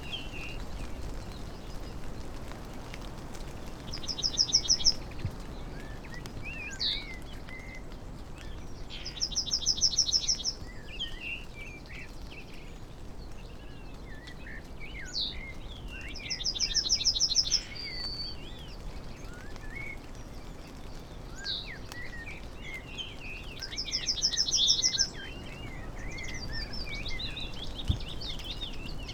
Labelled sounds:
Yellowhammer (Emberiza citrinella)
- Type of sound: song